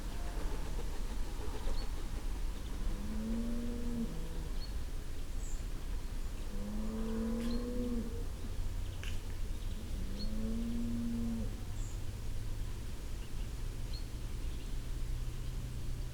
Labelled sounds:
Common Chaffinch (Fringilla coelebs)
- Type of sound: call